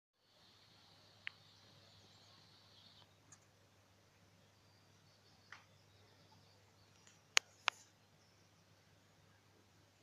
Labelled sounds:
Eurasian Wren (Troglodytes troglodytes)
- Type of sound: Female of strong song
- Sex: female
- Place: Saint-Quay-Portrieux, Côtes-d'Armor, Bretagne, France
- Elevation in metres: 40
- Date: 2016-05-04 14:30
- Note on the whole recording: Taeniopygia guttata to 1:49